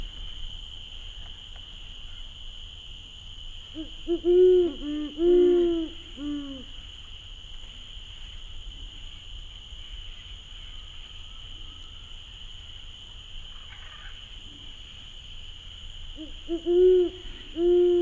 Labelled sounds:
Great Horned Owl (Bubo virginianus)
- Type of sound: duet, song
- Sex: female, male
- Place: Los Ciervos, Guarayos, Departamento de Santa Cruz, Bolivia
- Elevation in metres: 260
- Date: 2021-08-09 18:17
- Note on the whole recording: Both were in different Palm trees, starting to sing early in the evening. I shortened only the last interval by 20 seconds